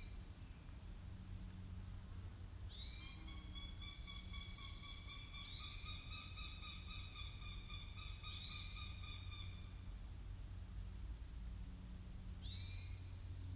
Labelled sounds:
Northern Goshawk (Accipiter gentilis)
- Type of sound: alarm call